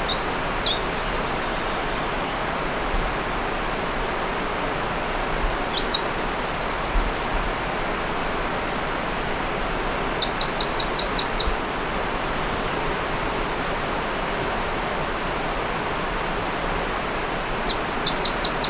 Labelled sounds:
Green-crowned Warbler (Phylloscopus burkii)
- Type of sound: song